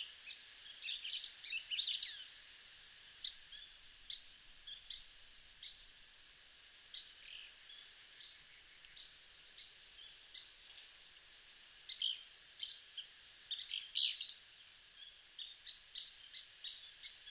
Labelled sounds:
Couch's Kingbird (Tyrannus couchii)
- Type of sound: song